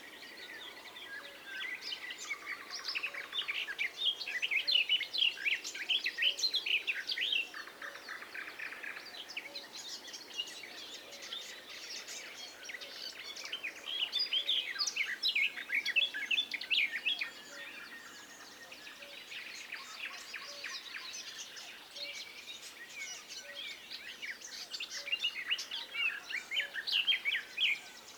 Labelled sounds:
Garden Warbler (Sylvia borin)
- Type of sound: song